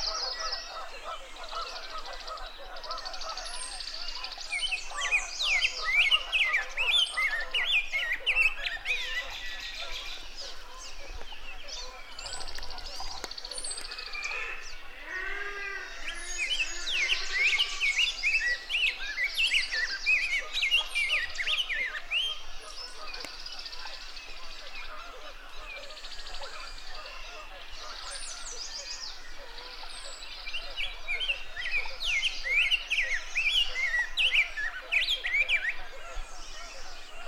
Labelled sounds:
Rose-breasted Grosbeak (Pheucticus ludovicianus)
- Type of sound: song